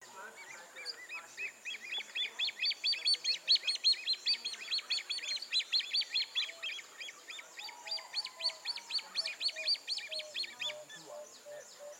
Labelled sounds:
African Pied Hornbill (Lophoceros fasciatus)
- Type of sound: song
- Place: Abrafo Forest, Ghana
- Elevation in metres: 170
- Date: 2022-12-31 07:00